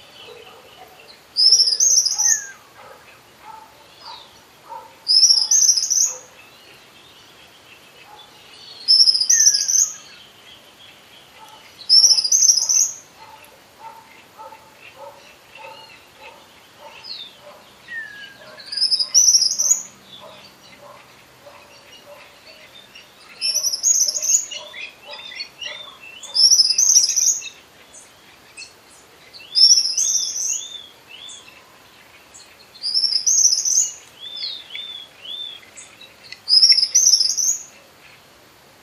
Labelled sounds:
Tropical Kingbird (Tyrannus melancholicus)
- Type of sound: song